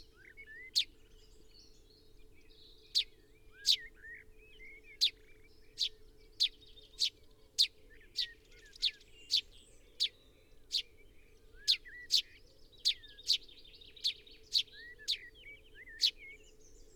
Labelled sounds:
Eurasian Tree Sparrow (Passer montanus)
- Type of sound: call